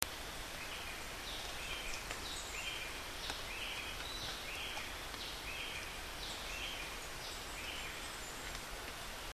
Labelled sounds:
Grey-breasted Wood Wren (Henicorhina leucophrys)
- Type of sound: song
- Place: La Aurora, Galan, Yariguies, Santander, Colombia
- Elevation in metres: 2700